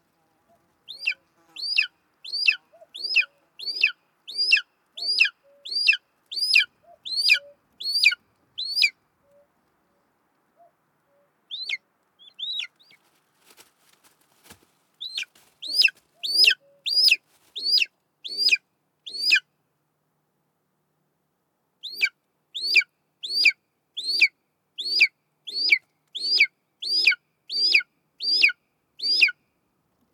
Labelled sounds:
Golden Eagle (Aquila chrysaetos)